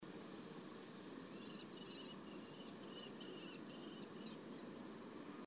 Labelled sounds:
Peregrine Falcon (Falco peregrinus)
- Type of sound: flight call, nocturnal flight call
- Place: Gent, Oost-Vlaanderen, Vlaanderen, Belgium
- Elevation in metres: 10
- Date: 2020-09-17 01:00